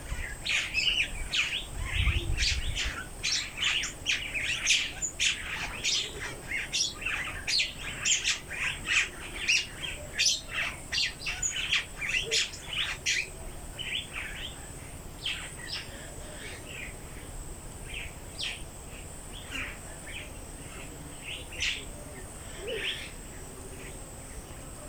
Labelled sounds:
Lesser Blue-eared Starling (Lamprotornis chloropterus)